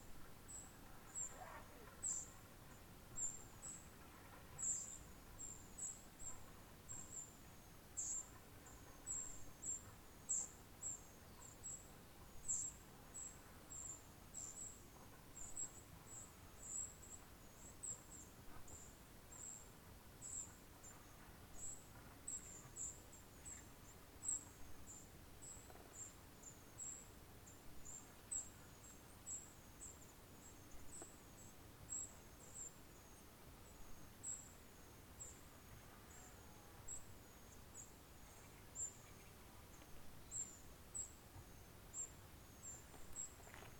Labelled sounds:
Eurasian Wren (Troglodytes troglodytes)